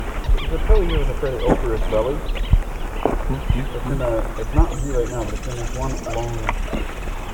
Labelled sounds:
Grey-breasted Woodpecker (Melanerpes hypopolius)
- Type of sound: call
- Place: Oaxaca, El Yagul Ruins, Mexico
- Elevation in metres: 1700
- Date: 1995-02-26